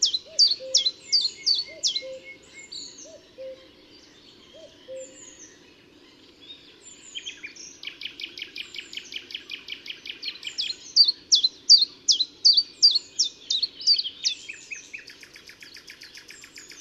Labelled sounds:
Common Chiffchaff (Phylloscopus collybita)
- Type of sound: song